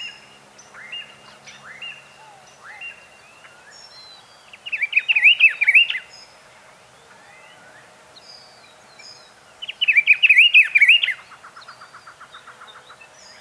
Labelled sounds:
Rufous-browed Peppershrike (Cyclarhis gujanensis)
- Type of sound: song